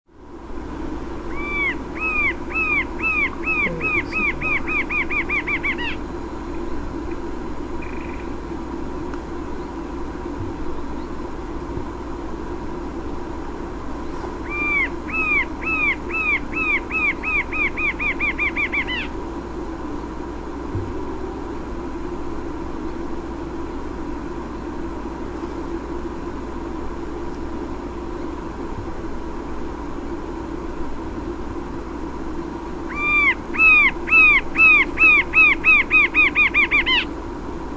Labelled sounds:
Rufous-capped Antshrike (Thamnophilus ruficapillus)
- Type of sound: song
- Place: Porompata area, Puno, Peru
- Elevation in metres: 1690
- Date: 2011-05-28 11:15
- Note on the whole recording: Male after playback. 1 m. off ground in small, open shrub in grassland (natural or man-made?). 3 m. from recordist in full view. Each song louder than previous - perhaps gradually getting to trust me!?